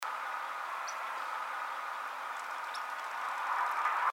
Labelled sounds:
Red Phalarope (Phalaropus fulicarius)
- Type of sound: flight call
- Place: East Breakwater, Świnoujście, West Pomeranian Voivodeship, Poland
- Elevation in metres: 0
- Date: 2022-12-09 09:30